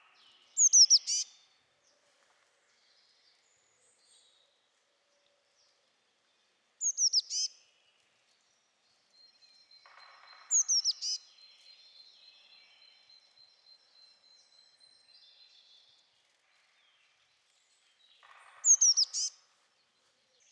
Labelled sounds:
Eurasian Blue Tit (Cyanistes caeruleus)
- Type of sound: call
- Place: Chassey, Côte-d'Or, Bourgogne-Franche-Comté, France
- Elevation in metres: 340
- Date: 2023-04-20 09:00
- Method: in the hand